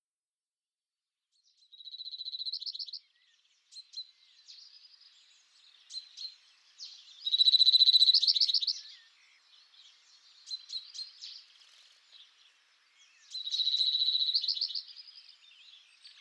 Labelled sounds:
Cirl Bunting (Emberiza cirlus)
- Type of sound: song
- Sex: male
- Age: adult
- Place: Village Vacances Nature de Bellebouche (near Mézières-en-Brenne), Indre, Centre-Val de Loire, France
- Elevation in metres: 110
- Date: 2022-04-06 06:18